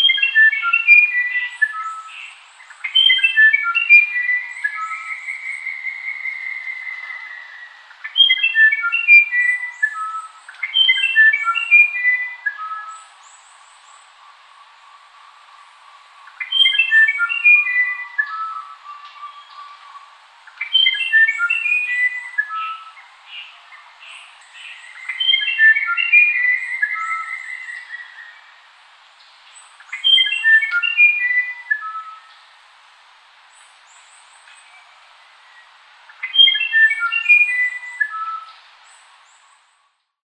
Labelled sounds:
Musician Wren (Cyphorhinus arada)
- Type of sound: song